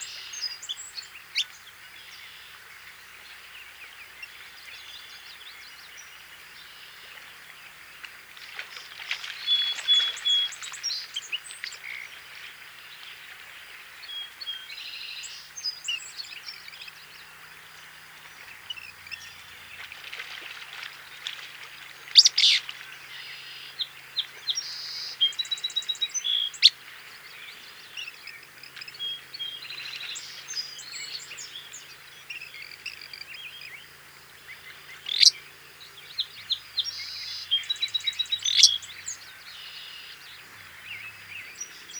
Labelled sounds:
Willow Flycatcher (Empidonax traillii)